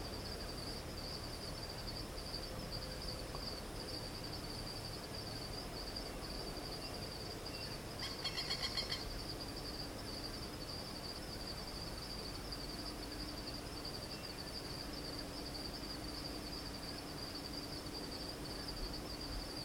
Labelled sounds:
Masked Lapwing (Vanellus miles)
- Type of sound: alarm call
- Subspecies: miles
- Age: adult
- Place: Lockhart River Airport (near Lockhart), Cook Shire, Queensland, Australia
- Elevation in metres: 30
- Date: 2021-01-08 05:30
- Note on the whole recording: Dawn calls, sparked by Blue-winged Kookaburra coming nearby